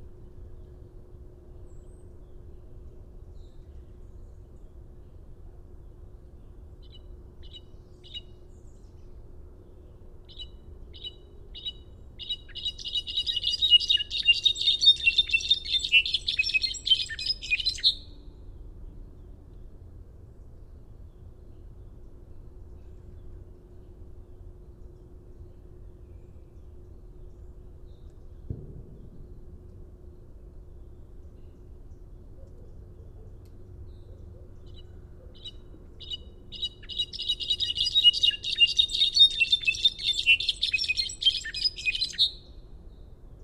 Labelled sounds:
Brown-backed Solitaire (Myadestes occidentalis)
- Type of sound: song